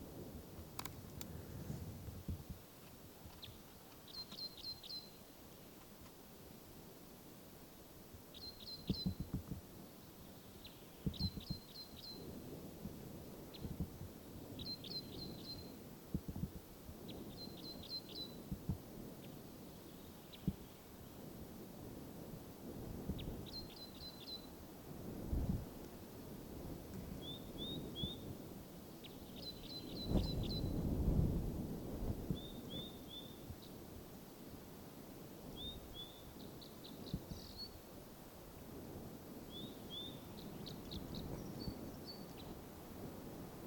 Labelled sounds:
Red Crossbill (Loxia curvirostra)
- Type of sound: song
- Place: Great Britain, Aberdeenshire, Scotland, United Kingdom
- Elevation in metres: 440
- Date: 2020-03-03 11:00